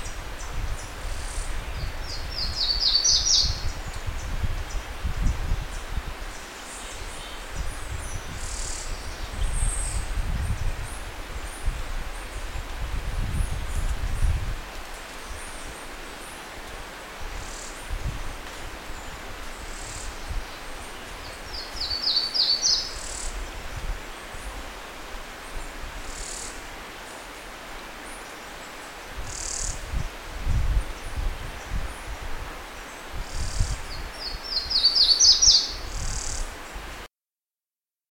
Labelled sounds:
Slate-throated Whitestart (Myioborus miniatus)
- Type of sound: song